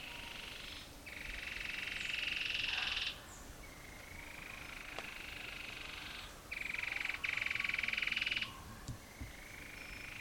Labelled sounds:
Cherrie's Antwren (Myrmotherula cherriei)